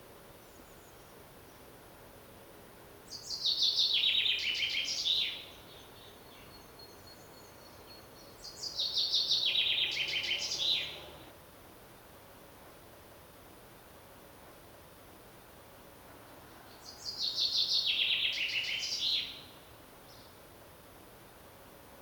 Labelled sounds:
Common Chaffinch (Fringilla coelebs)
- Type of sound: song
- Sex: male
- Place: Arnhem, Arnhem, Gelderland, Netherlands
- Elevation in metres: 40
- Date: 2015-04-10 07:00